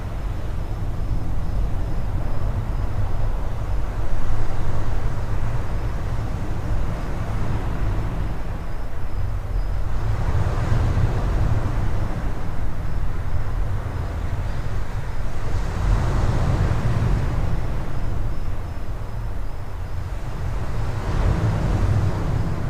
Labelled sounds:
White-rumped Swift (Apus caffer)